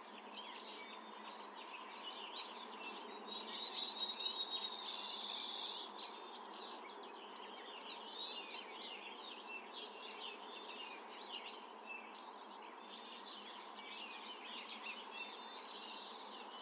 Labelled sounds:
Prairie Warbler (Setophaga discolor)
- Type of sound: song